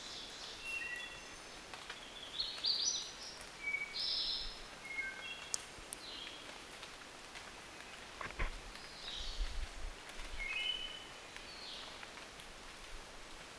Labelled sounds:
Hooded Warbler (Setophaga citrina)
- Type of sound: song
- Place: Tennessee (near Caryville), Campbell County, Tennessee, United States
- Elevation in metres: 950
- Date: 2017-06-24 09:00